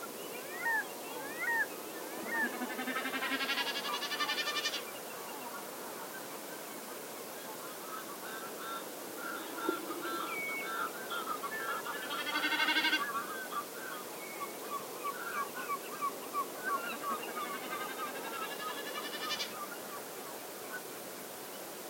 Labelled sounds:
Common Snipe (Gallinago gallinago)